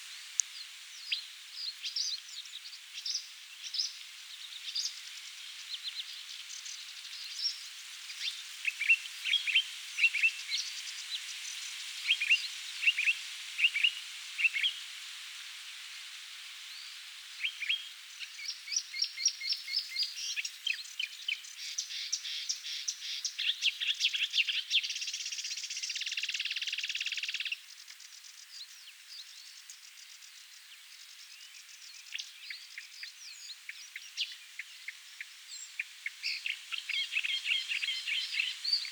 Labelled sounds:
Marsh Warbler (Acrocephalus palustris)
- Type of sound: song
- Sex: male
- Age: adult
- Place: Heby Municipality, Uppsala County, Sweden
- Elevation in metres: 40
- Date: 2022-06-25 03:00